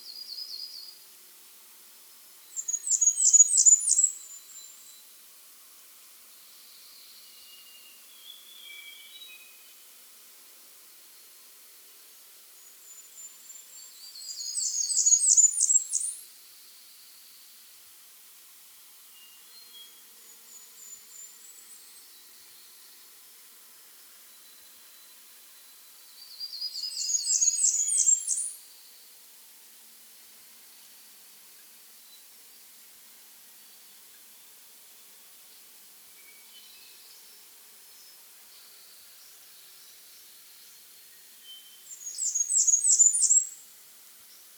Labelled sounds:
Blackburnian Warbler (Setophaga fusca)
- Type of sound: song